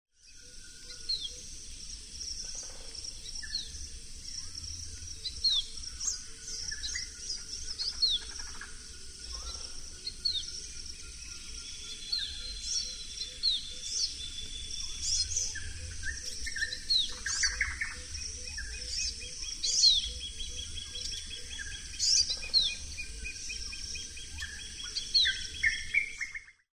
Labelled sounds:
Buff-throated Sunbird (Chalcomitra adelberti)